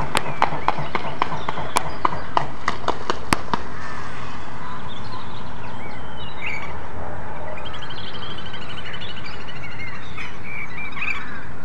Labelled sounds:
Little Grebe (Tachybaptus ruficollis)
- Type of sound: call